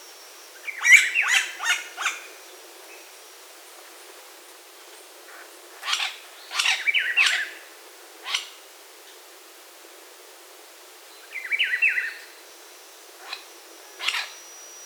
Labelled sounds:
Pale-crested Woodpecker (Celeus lugubris)
- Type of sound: call, song
- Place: ribeirão chiqueirão, Rosário Oeste, Mato Grosso, Brazil
- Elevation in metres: 220
- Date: 2013-07-05 09:30